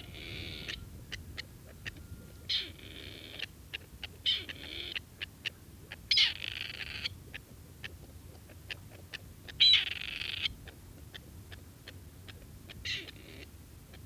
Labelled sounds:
Grey Partridge (Perdix perdix)
- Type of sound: call